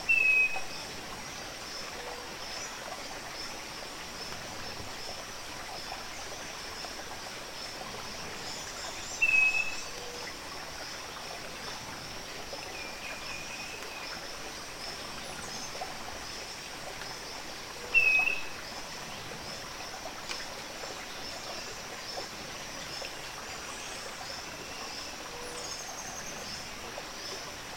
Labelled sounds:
Southern Nightingale-Wren (Microcerculus marginatus)
- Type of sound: song